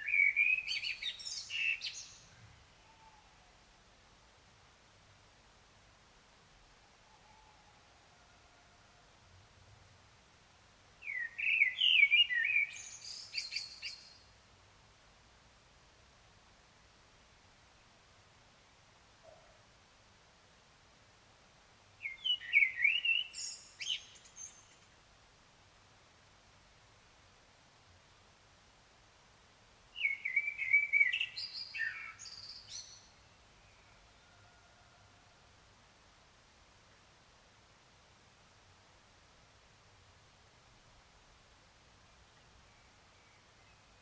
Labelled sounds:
Common Blackbird (Turdus merula)
- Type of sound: song